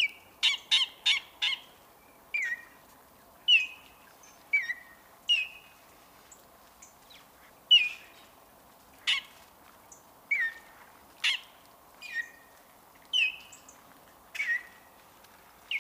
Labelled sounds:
Altamira Oriole (Icterus gularis)
- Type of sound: call